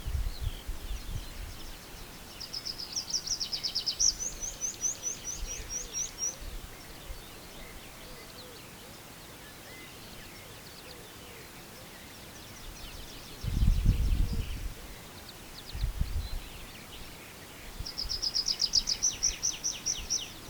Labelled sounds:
Tree Pipit (Anthus trivialis)
- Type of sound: song